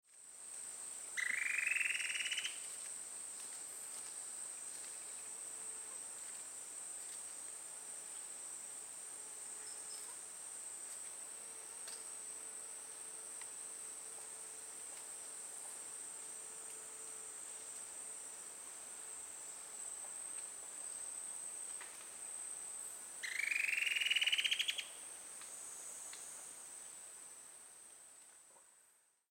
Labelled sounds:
Spot-throated Woodcreeper (Certhiasomus stictolaemus)
- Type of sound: song
- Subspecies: clarior
- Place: Reserve Naturelle de la Trinite, French Guiana
- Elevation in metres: 120
- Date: 2009-10-17